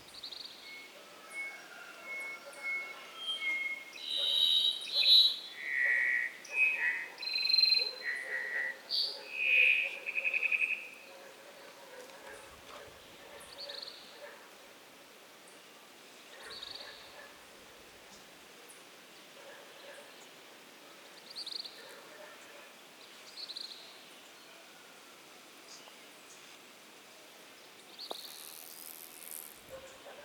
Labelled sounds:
Cuban Solitaire (Myadestes elisabeth)
- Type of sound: song